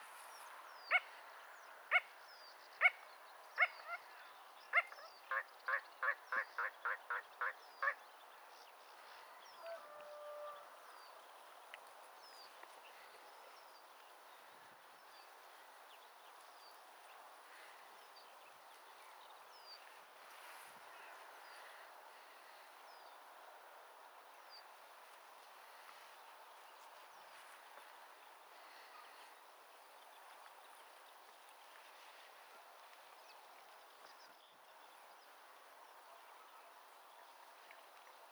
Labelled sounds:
Little Crake (Zapornia parva)
- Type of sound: song
- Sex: male
- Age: adult
- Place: Gmina Kórnik (near Pierzchno), Poznań County, Greater Poland Voivodeship, Poland
- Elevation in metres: 80
- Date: 2024-04-19 16:00